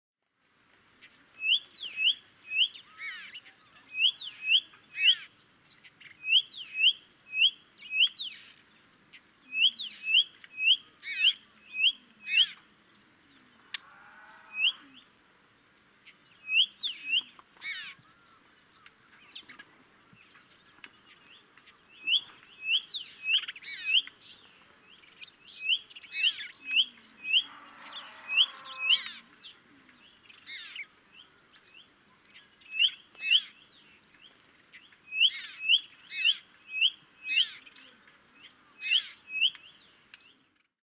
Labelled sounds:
Western Black-headed Batis (Batis erlangeri)
- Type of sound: call
- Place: Lake Ziway, Ethiopia
- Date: 2015-12-18 10:00